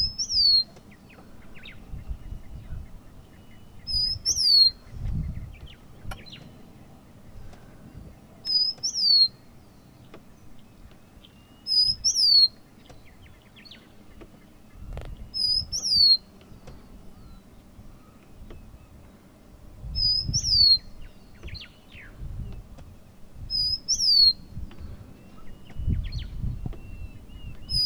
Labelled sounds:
Rufous-naped Lark (Mirafra africana)
- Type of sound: call